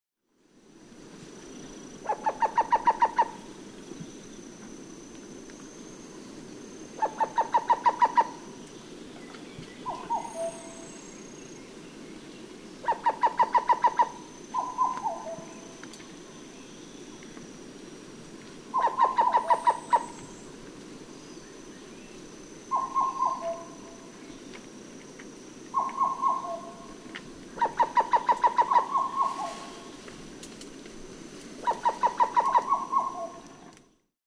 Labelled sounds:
Red-fronted Coua (Coua reynaudii)
- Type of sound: call
- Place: Ranomafana National Park, Fianarantsoa, Madagascar
- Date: 2012-10-21 12:00
- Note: Bubble call